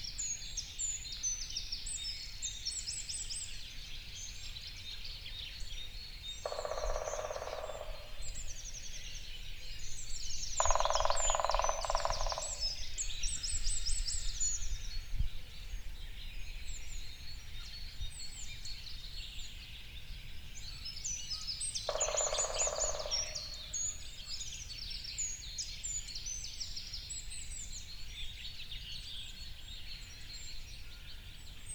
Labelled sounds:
Black Woodpecker (Dryocopus martius)
- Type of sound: drumming